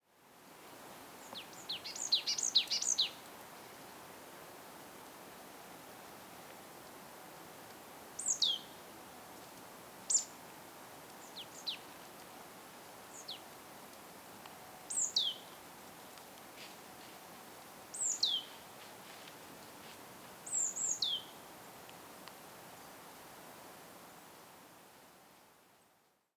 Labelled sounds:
Marsh Tit (Poecile palustris)
- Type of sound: call
- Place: Bludesch (near Schnifis), Feldkirch District, Vorarlberg, Austria
- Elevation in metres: 650
- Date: 2021-12-03 09:00
- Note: at the beginning strange "song" including an element of chatter (?)